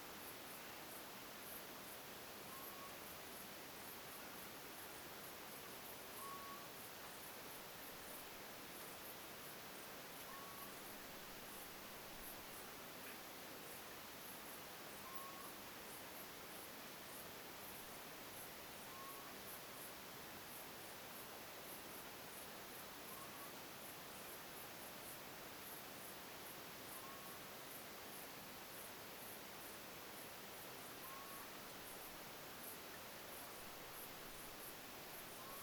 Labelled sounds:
Little Owl (Athene noctua)
- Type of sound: call